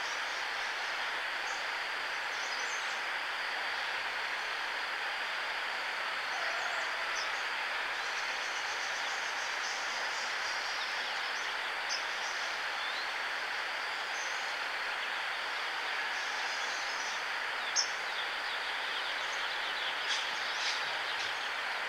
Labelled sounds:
Blue Bird-of-paradise (Paradisaea rudolphi)
- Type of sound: song